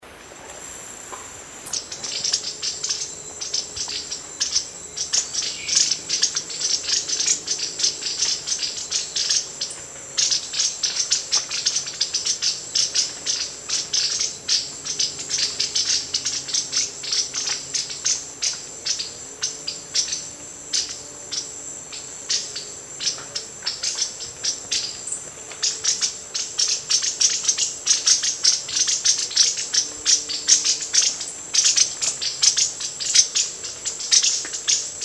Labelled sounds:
Dusky-faced Tanager (Mitrospingus cassinii)
- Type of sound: call
- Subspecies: cassinii
- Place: Esmeraldas: Canandé ridge trail, Ecuador
- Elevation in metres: 450
- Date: 2004-10-28 14:00
- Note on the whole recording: Group. Undergrowth at edge of humid forest